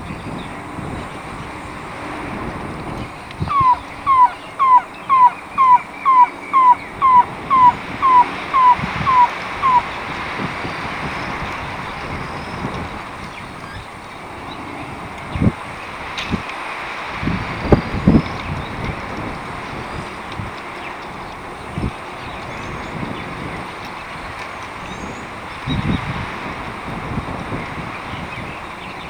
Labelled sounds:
Dwarf Cuckoo (Coccycua pumila)